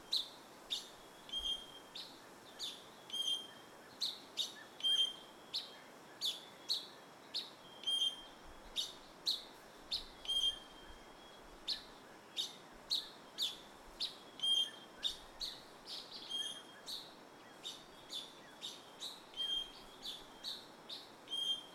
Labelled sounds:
Black Bulbul (Hypsipetes leucocephalus)
- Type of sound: song
- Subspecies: nigerrimus
- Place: Taiwan, Hualien County, Taiwan Province
- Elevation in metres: 480
- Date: 2011-05-09 05:15